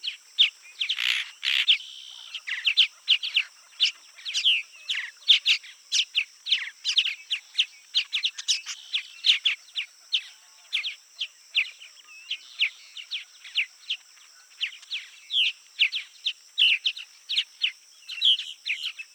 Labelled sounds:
Purple Martin (Progne subis)
- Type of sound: call